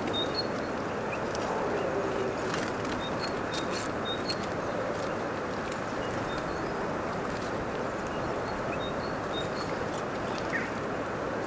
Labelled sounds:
Great Tit (Parus major)
- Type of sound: song